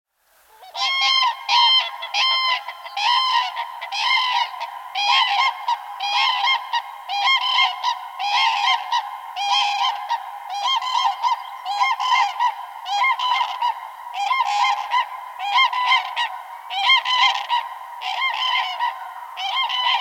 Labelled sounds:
Common Crane (Grus grus)
- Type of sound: duet, song
- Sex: female, male
- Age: adult
- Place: Gmina Kampinos (near Kampinos), warszawski zachodni, mazowieckie, Poland
- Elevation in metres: 90
- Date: 2021-03-05 7:00